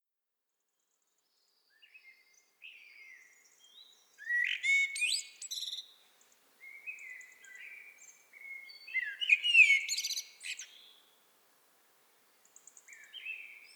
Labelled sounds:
Common Blackbird (Turdus merula)
- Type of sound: song
- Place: Essen-Werden, Ruhrgebiet, Nordrhein-Westfalen, Germany
- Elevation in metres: 60
- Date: 2018-03-25 05:30